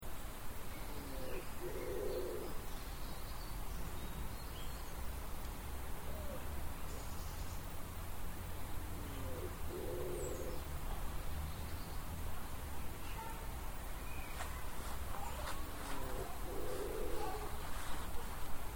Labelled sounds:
Common Wood Pigeon (Columba palumbus)
- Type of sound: call
- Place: Cromvliet, Rijswijk, ZH, Netherlands
- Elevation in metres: -3
- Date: 2009-07-12 10:00
- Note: short calls